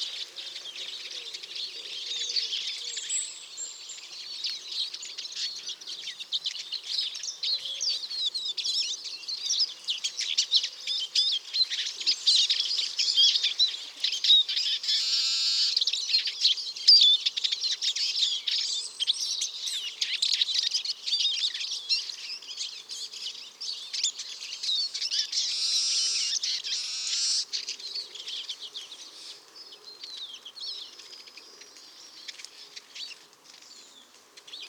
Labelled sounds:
Lesser Redpoll (Acanthis cabaret)